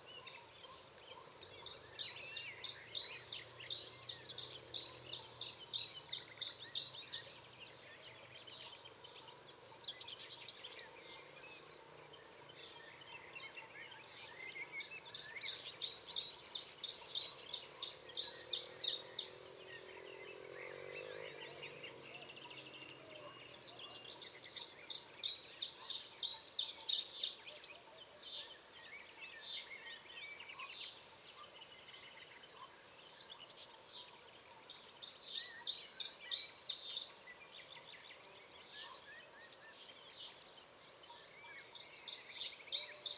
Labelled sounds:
Common Chiffchaff (Phylloscopus collybita)
- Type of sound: song